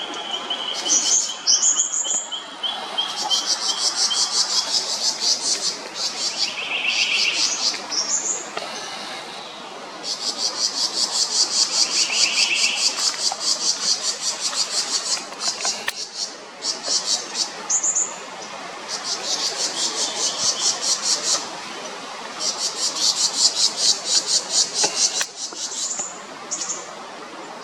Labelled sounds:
Atherton Scrubwren (Sericornis keri)
- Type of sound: call